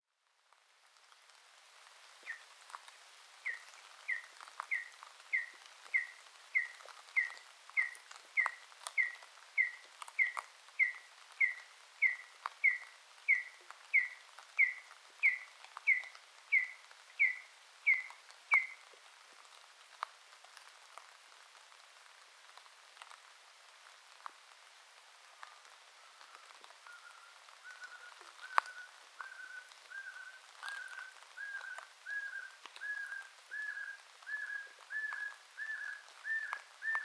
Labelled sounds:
Chestnut-headed Partridge (Arborophila cambodiana)
- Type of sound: song
- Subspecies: cambodiana
- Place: Bokor National Park, road up to top, Kampot Province, Cambodia
- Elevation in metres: 750
- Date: 2022-10-01 10:00
- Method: in the hand